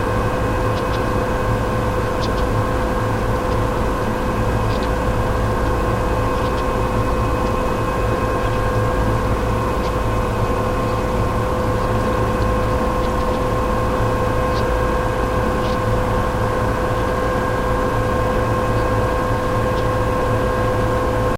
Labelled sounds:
Western Crested Berrypecker (Paramythia olivacea)